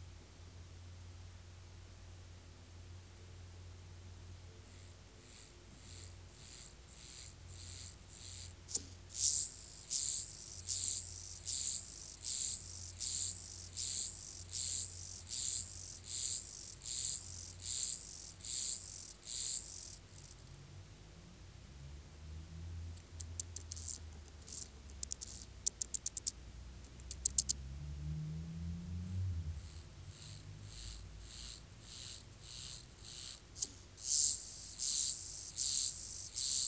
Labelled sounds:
Mottled Grasshopper (Myrmeleotettix maculatus)